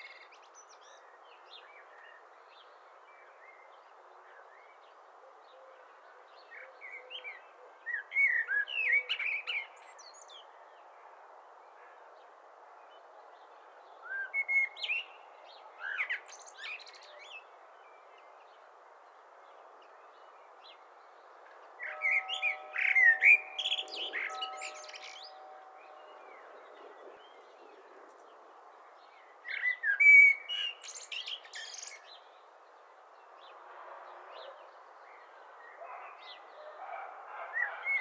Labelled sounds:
Common Blackbird (Turdus merula)
- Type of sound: song